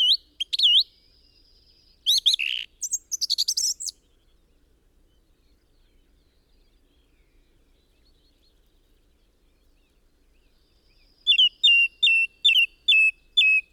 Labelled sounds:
Song Thrush (Turdus philomelos)
- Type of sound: song